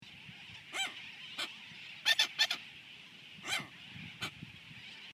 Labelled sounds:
Red-tailed Tropicbird (Phaethon rubricauda)
- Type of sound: call
- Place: West Island, Ashmore Reef, Australia
- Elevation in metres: 0
- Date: 2016-11-07 08:32
- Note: Adult sitting on nest below shrub. A second adult sitting beside it